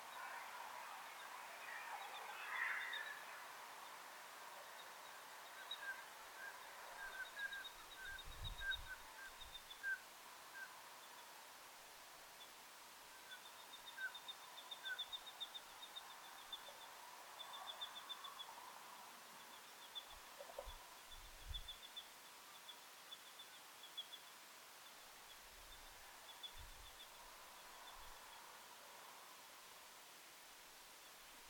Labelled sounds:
Common Scoter (Melanitta nigra)
- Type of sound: nocturnal flight call
- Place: Great Britain (near Langtoft), Lincolnshire, England, United Kingdom
- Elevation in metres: 10
- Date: 2020-03-31 00:12
- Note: Flock migrating overhead during darkness; from the calls and wing beats, probably a big number